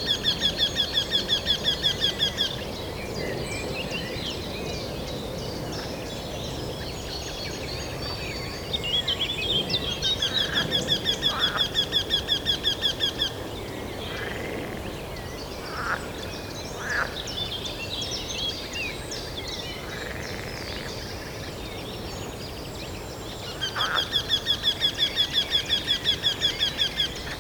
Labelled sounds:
Eurasian Wryneck (Jynx torquilla)
- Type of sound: song